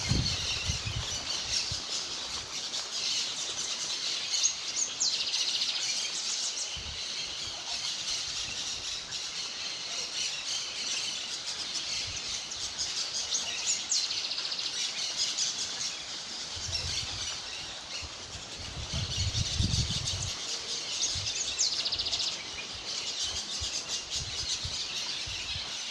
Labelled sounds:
Orange-chinned Parakeet (Brotogeris jugularis)
- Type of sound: song
- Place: El Valle de Antón, Coclé Province, Panama
- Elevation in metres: 600
- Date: 2021-07-16 09:16
- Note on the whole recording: Singing in the rain. A creek in the background. Unedited recording